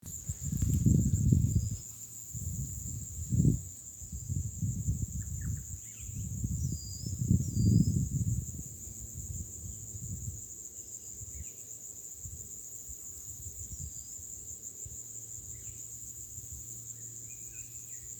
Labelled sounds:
Gouldian Finch (Chloebia gouldiae)
- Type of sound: call
- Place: Moth Block (Casuarina Coastal Reserve Land Care Group) (near Tiwi), Darwin Municipality, Northern Territory, Australia
- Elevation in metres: 10
- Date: 2022-04-30 12:04